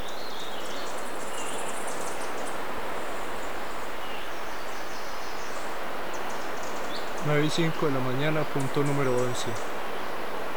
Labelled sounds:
Ashy-throated Bush Tanager (Chlorospingus canigularis)
- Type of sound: call, song
- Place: Parque Regional Barbas-Bremen, Filandia, Quindio. Sector Barbas, Colombia
- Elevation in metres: 1800
- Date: 2007-11-18 09:05
- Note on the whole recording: Ref: OHM007A 1102. Canopy. Low Montane Forest. 30m distace to Mic. Natural Vocalization